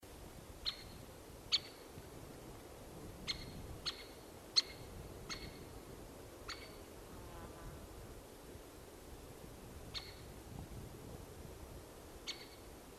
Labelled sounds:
Great Spotted Woodpecker (Dendrocopos major)
- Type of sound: call
- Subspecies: canariensis
- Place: Icod (near Icod de los Vinos), Santa Cruz de Tenerife, Canary Islands, Spain
- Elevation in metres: 2000
- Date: 2019-02-27 12:00